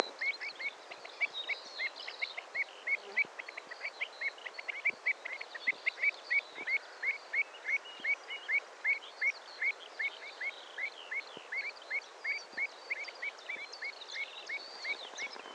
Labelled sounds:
Pied Avocet (Recurvirostra avosetta)
- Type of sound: call
- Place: Falsterbo, Nabben, Sweden
- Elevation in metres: 2
- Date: 2010-05-27 04:54
- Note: Flyby poor recording